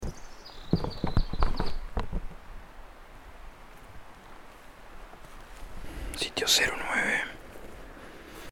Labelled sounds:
Buff-winged Cinclodes (Cinclodes fuscus)
- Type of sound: flight song, display (nuptial) flight song
- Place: Valle Challhuaco, Bariloche (PN Nahuel Huapi), Río Negro, Argentina
- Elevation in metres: 1500
- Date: 2012-11-10 00:00